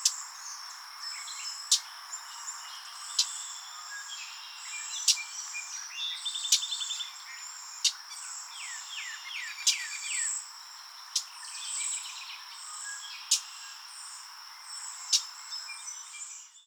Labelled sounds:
Common Yellowthroat (Geothlypis trichas)
- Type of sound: call